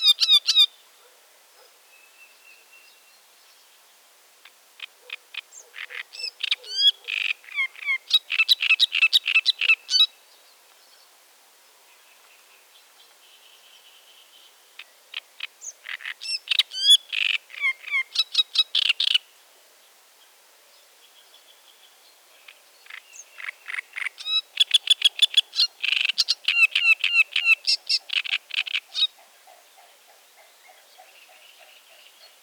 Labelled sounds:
Great Reed Warbler (Acrocephalus arundinaceus)
- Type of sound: song